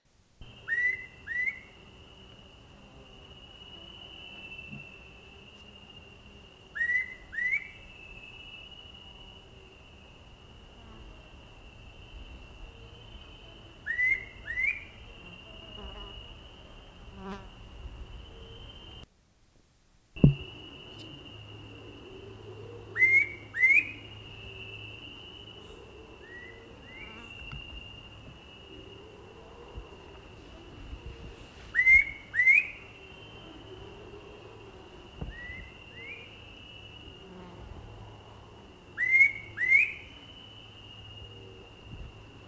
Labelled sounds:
Santa Marta Antpitta (Grallaria bangsi)
- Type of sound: song
- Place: PNN Sierra Nevada de Santa Marta, Santa Marta, Magdalena, Colombia
- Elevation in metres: 2600
- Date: 2003-05-18